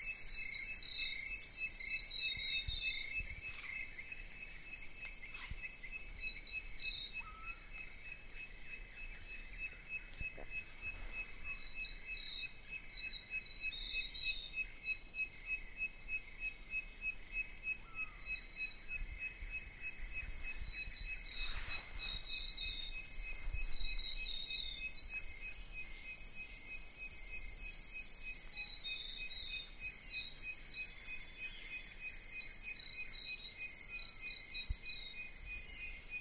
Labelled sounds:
White-bellied Robin-Chat (Cossyphicula roberti)
- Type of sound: song